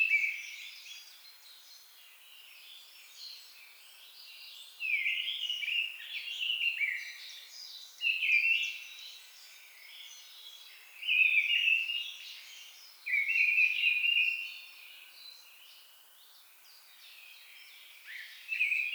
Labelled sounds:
Mistle Thrush (Turdus viscivorus)